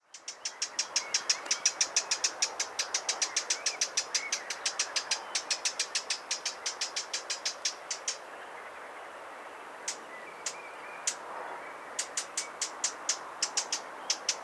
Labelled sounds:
Eurasian Blackcap (Sylvia atricapilla)
- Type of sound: call, song
- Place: Les Cabannes, Tarn, Occitanie, France
- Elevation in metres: 260
- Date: 2017-04-02 19:30